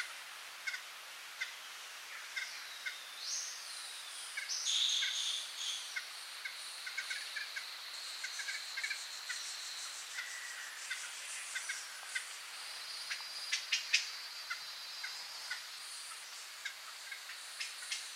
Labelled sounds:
Red-crowned Ant Tanager (Habia rubica)